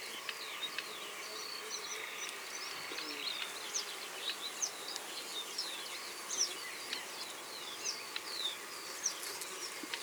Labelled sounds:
Bluethroat (Luscinia svecica)